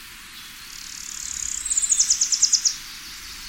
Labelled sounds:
Sichuan Leaf Warbler (Phylloscopus forresti)
- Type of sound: call, song
- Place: Jiuzhaigou, China
- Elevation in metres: 2300
- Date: 2015-05-29 09:30